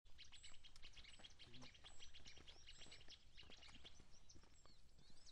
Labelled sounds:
Greater Wagtail-Tyrant (Stigmatura budytoides)
- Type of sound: song
- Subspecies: budytoides
- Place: Presa near Comarapa, Santa Cruz, Bolivia
- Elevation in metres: 1700
- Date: 2016-09-08 06:30